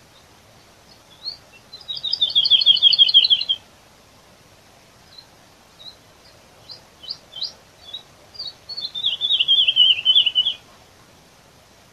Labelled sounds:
Woodlark (Lullula arborea)
- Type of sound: song